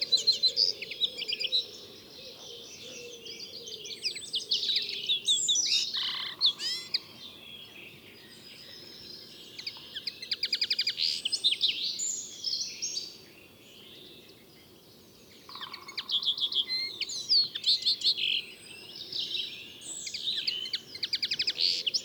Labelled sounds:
Common Linnet (Linaria cannabina)
- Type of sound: song